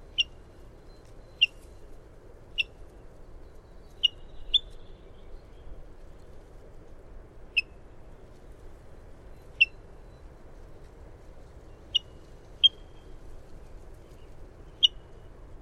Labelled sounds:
Little Grebe (Tachybaptus ruficollis)